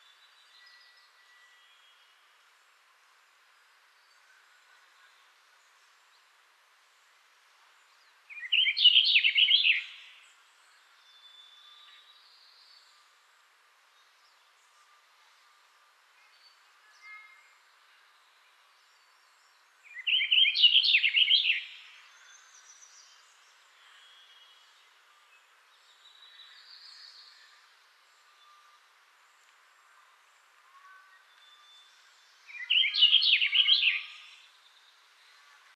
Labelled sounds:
Purple Finch (Haemorhous purpureus)
- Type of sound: song